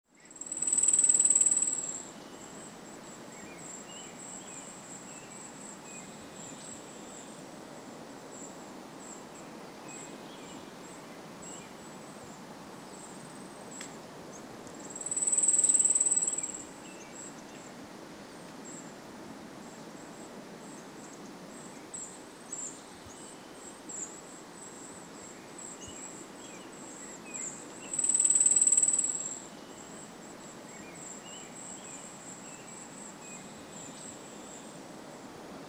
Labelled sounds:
Blackpoll Warbler (Setophaga striata)
- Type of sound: song
- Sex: male
- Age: adult
- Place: Moose Lake, Mt Robson National Park, British Columbia, Canada
- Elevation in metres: 1000
- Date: 1992-07-03 10:00
- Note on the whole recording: Stereo. Two Sennheiser mics using analog cassette tape